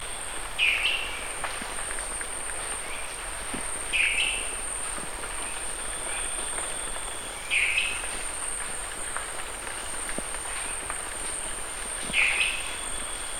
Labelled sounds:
Dwarf Tyrant-Manakin (Tyranneutes stolzmanni)
- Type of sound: song
- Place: Gavilan road, Amazonas 100 -, Venezuela
- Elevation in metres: 150
- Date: 1997-03-28 11:00